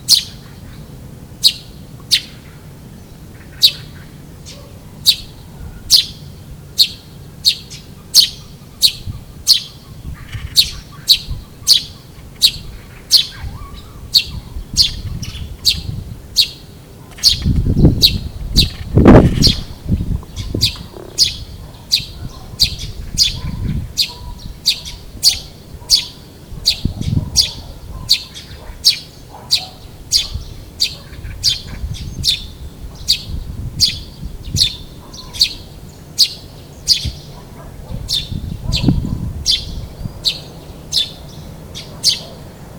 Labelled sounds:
Eurasian Tree Sparrow (Passer montanus)